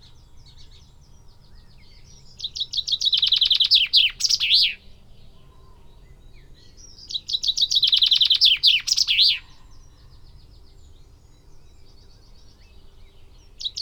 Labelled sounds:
Common Chaffinch (Fringilla coelebs)
- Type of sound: song